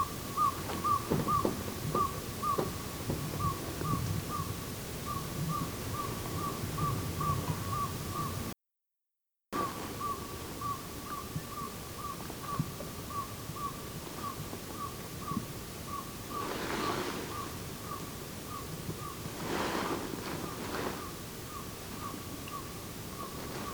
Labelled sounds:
Northern Saw-whet Owl (Aegolius acadicus)
- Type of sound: call